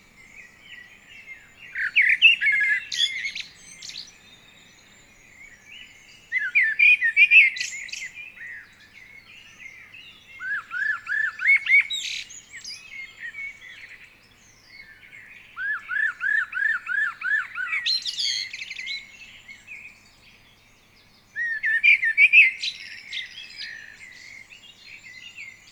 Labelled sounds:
Common Blackbird (Turdus merula)